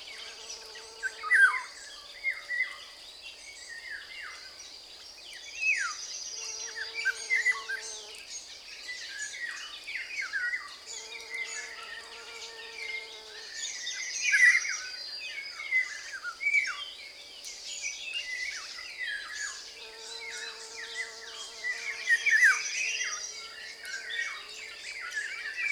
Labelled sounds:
Eurasian Golden Oriole (Oriolus oriolus)